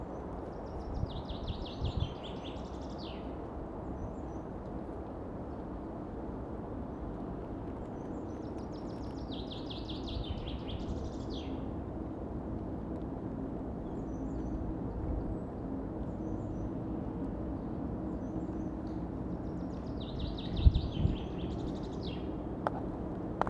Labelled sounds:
Common Chaffinch (Fringilla coelebs)
- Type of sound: song
- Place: Davydiv, Pustomytivs'kyi district, L'vivs'ka oblast, Ukraine
- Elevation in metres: 340
- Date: 2021-04-26 13:00